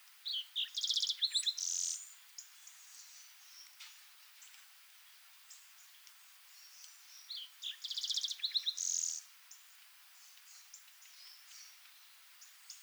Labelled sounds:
Green-tailed Towhee (Pipilo chlorurus)